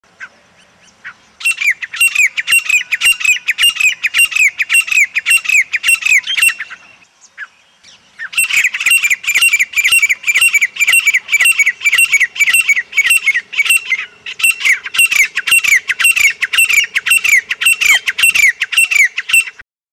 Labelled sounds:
Grey Francolin (Ortygornis pondicerianus)
- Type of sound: call
- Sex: female, male
- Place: Jand Tehsil (near Gidran), Attock District, Punjab, Pakistan
- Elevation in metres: 20
- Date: 2017-12-06 09:00
- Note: Asian bird grey partridge